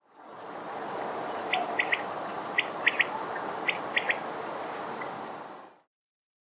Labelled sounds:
Common Quail (Coturnix coturnix)
- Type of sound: flight call
- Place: Hägendorf, Olten, Solothurn, Switzerland
- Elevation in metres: 500
- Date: 2017-05-29 02:24